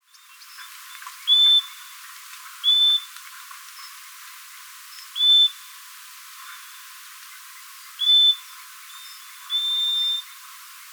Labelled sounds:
Purple-throated Euphonia (Euphonia chlorotica)
- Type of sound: call
- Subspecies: serrirostris
- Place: Serra dos Cocais, Valinhos, São Paulo, Brazil
- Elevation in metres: 800
- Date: 2020-06-13 10:30